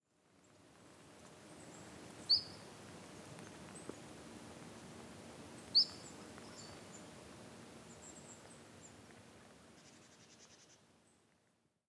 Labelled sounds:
Common Chiffchaff (Phylloscopus collybita)
- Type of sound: call
- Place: Naturpark Stromberg-Heuchelberg, Baden-Württemberg, Germany
- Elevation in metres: 400
- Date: 2017-09-19 16:32
- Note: Sweeoo call. Only a quickie, the two calls are all I could record. Foraging in brambles. High Pass Filter 75 Hz 48 dB, 400 Hz 6 dB. Common Chiffchaff (Phylloscopus collybita) sweeoo calls 2017